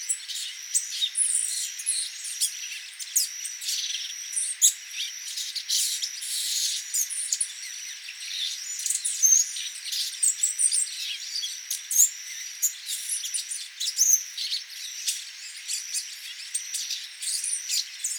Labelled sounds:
Violaceous Euphonia (Euphonia violacea)
- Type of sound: song